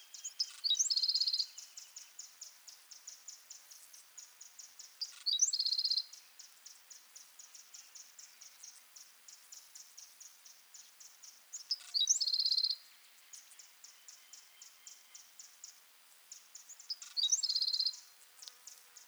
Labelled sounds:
Black-throated Sparrow (Amphispiza bilineata)
- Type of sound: song